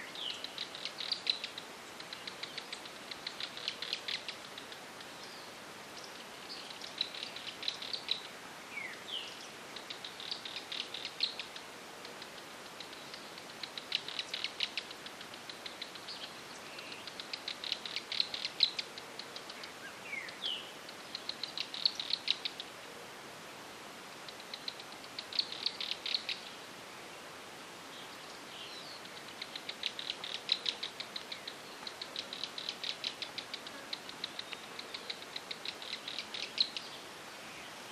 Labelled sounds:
Tawny-crowned Pygmy Tyrant (Euscarthmus meloryphus)